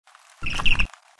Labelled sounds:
Ruddy Turnstone (Arenaria interpres)
- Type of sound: alarm call
- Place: Tambon Khuekkhak, Amphoe Takua Pa, Chang Wat Phang-nga, Thailand
- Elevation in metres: 10
- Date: 2018-02-21 08:00